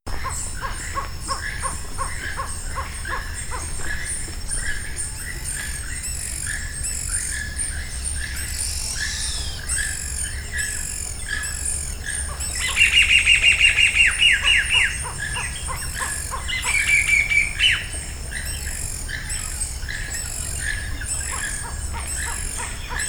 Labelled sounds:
Slaty-tailed Trogon (Trogon massena)
- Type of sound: song
- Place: Pipeline Road, Soberania National Park, Panama
- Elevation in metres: 70
- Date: 2017-03-03 06:30